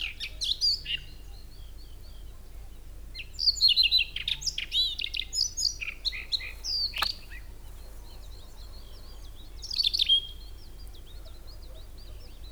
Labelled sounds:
Siberian Rubythroat (Calliope calliope)
- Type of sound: song